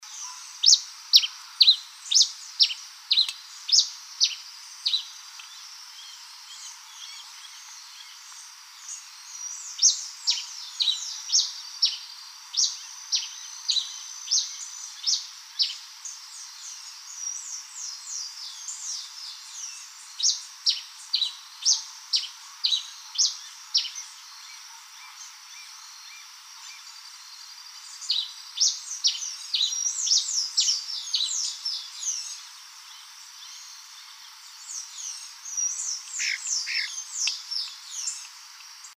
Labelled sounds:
Grey Pileated Finch (Coryphospingus pileatus)
- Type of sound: song
- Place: Inhotim, Brumadinho, Minas Gerais State, Brazil
- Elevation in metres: 755
- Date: 2008-01-21